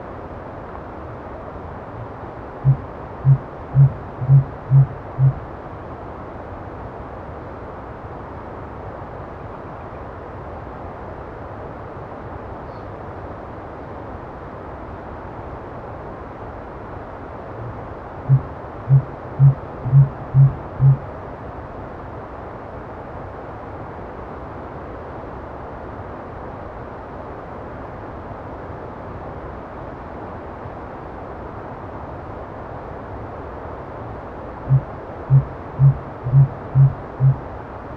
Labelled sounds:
Sooty Grouse (Dendragapus fuliginosus)
- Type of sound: call
- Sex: male
- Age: adult
- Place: Big Pine Canyon, North Fork, Inyo County, California, United States
- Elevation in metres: 2500
- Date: 2021-04-19 10:30
- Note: Booming high in Jeffrey Pine Tascam DR-05 Audacity